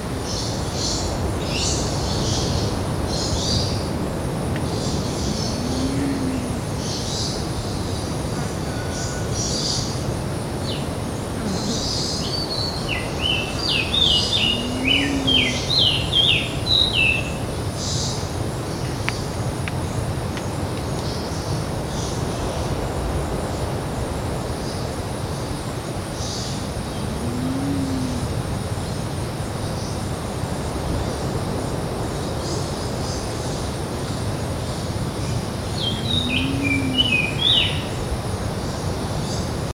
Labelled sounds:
Ranongga White-eye (Zosterops splendidus)
- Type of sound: song